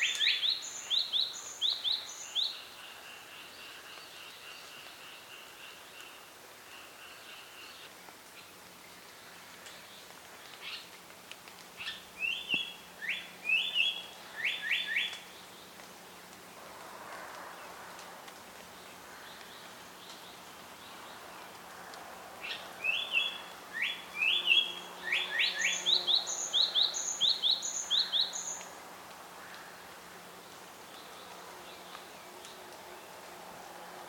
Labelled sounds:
Japanese Paradise Flycatcher (Terpsiphone atrocaudata)
- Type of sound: song